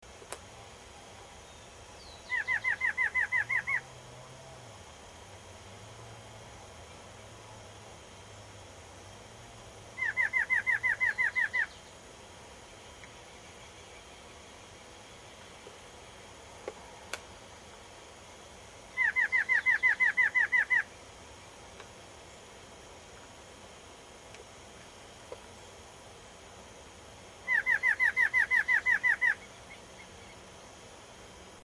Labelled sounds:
Variable Antshrike (Thamnophilus caerulescens)
- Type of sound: song
- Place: Mina Valencia, Lavalleja, Uruguay
- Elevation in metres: 00
- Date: 2006-09-23 8:50